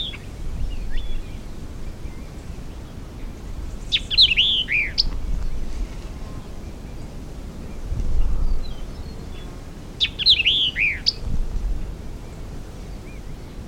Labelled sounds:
White-eyed Vireo (Vireo griseus)
- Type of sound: song